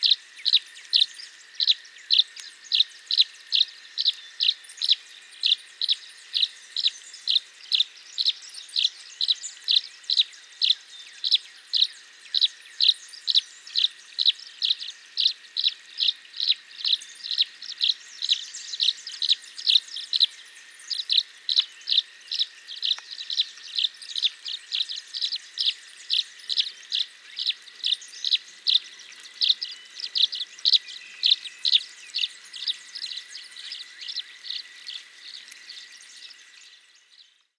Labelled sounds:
Tree Swallow (Tachycineta bicolor)
- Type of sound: call